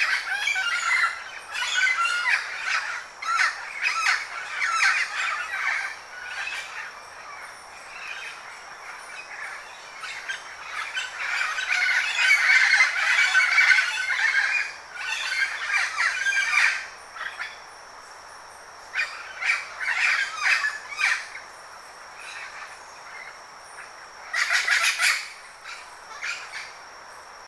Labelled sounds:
Scaly-naped Amazon (Amazona mercenarius)
- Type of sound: call